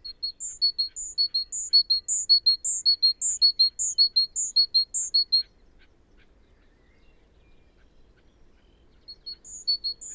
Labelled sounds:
Great Tit (Parus major)
- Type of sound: song